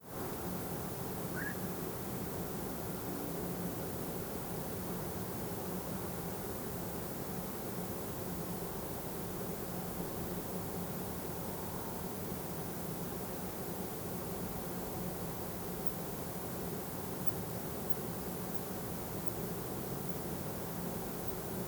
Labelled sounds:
Black-crowned Night Heron (Nycticorax nycticorax)
- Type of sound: nocturnal flight call
- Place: Amersfoort, Amersfoort, Utrecht, Netherlands
- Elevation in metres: 30
- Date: 2021-07-13 04:12
- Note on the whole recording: Calls at 0:01 0:22 0:55 and 1:17